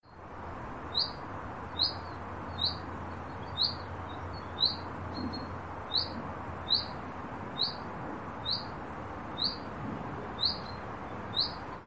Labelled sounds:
Common Chaffinch (Fringilla coelebs)
- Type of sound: call
- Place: Gennevilliers, Hauts-de-Seine, Île-de-France, France
- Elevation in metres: 30
- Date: 2019-07-11 07:30